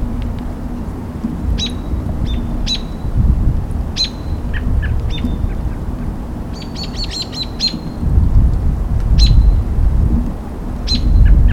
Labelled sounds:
American Robin (Turdus migratorius)
- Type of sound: call